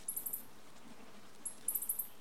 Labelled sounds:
Rifleman (Acanthisitta chloris)
- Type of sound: call, flight call
- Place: Boundary Stream Mainland Island Reserve (near Tutira), Hastings District, Hawke's Bay, New Zealand
- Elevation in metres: 750
- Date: 2018-11-22 11:03
- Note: Referred as Fig. 2d in Notornis, 2019, Vol. 66: 103-106